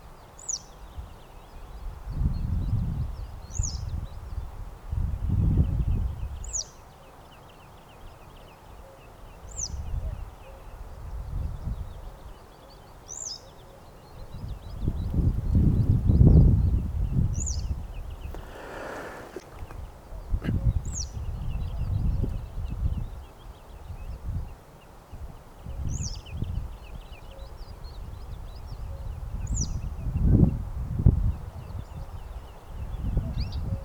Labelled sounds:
Western Yellow Wagtail (Motacilla flava)
- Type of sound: song